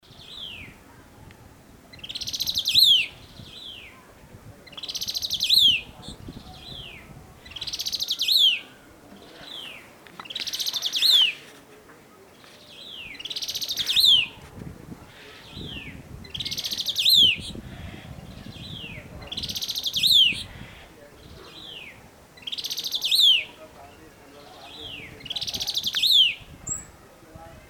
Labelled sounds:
Streaked Laughingthrush (Trochalopteron lineatum)
- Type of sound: song
- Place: Nainital Zoo, India
- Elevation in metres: 1400
- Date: 2013-02-12 10:00